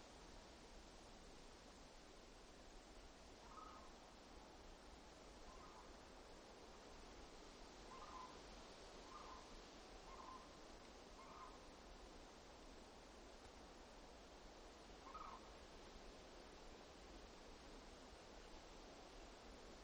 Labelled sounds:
Sandhill Crane (Antigone canadensis)
- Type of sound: call